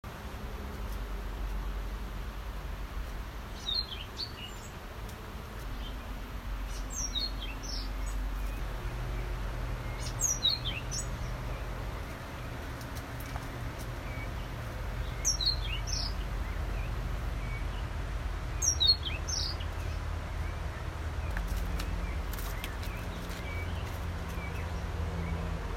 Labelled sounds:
Orange-billed Nightingale-Thrush (Catharus aurantiirostris)
- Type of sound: song
- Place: Bioparque Mariposario Bonita Farm, Dosquebradas, Risaralda, Colombia
- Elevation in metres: 1400
- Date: 2018-06-08 03:46